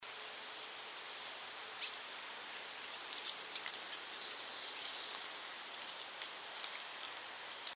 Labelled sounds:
White-browed Foliage-gleaner (Anabacerthia amaurotis)
- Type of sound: call
- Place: Mury, RJ, Brazil
- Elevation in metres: 1050
- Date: 2005-04-22 08:40